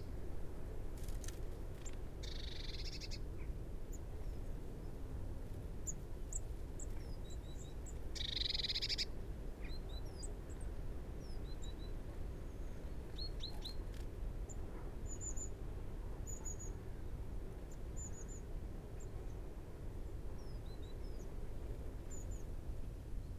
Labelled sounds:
Eurasian Blue Tit (Cyanistes caeruleus)
- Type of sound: call